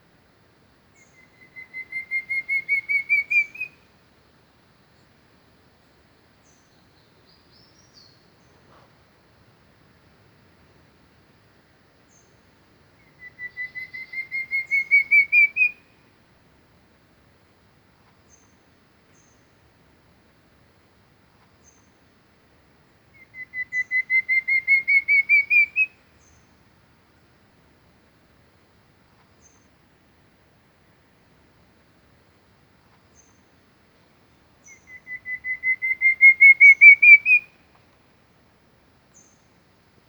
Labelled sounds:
Speckle-breasted Antpitta (Cryptopezus nattereri)
- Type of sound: song
- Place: Campos do Jordão, São Paulo, Brazil
- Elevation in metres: 1900
- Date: 2018-10-01 06:00